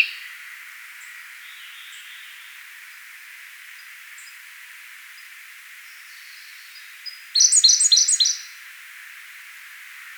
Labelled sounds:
Siberian Blue Robin (Larvivora cyane)
- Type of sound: song